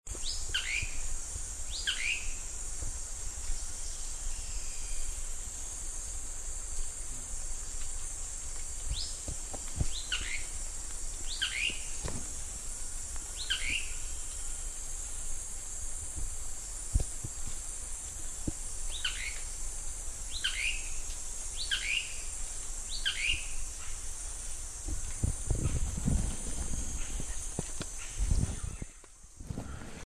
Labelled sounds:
Blue-crowned Manakin (Lepidothrix coronata)
- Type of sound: song
- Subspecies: coronata
- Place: Gareno Lodge, 80km east of Tena, Napo, Ecuador
- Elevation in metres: 400
- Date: 2007-07-02 15:50